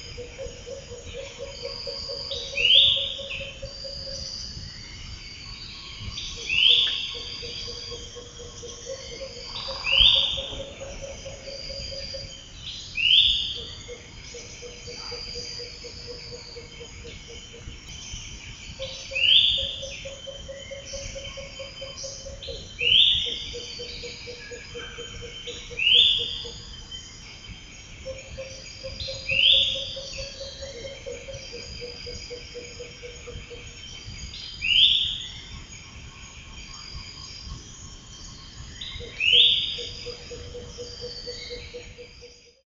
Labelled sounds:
Horsfield's Babbler (Malacocincla sepiaria)
- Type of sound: song